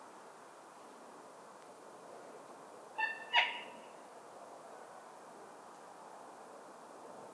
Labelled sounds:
Long-eared Owl (Asio otus)
- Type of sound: call
- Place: Arnhem, Arnhem, Gelderland, Netherlands
- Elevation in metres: 10
- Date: 2019-11-21 21:37